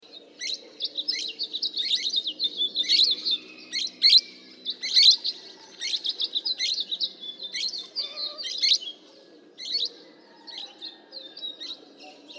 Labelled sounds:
Mexican Parrotlet (Forpus cyanopygius)
- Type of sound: call
- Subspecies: cyanopygius
- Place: Alamos, Sonora, Mexico
- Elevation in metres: 300
- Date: 2019-04-17 06:02
- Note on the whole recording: also as F. c. pallidus